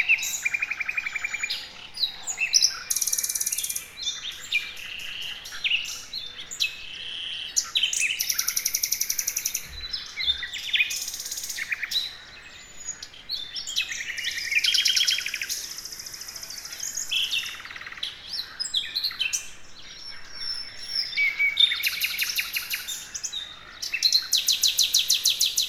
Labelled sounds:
Common Nightingale (Luscinia megarhynchos)
- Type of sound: song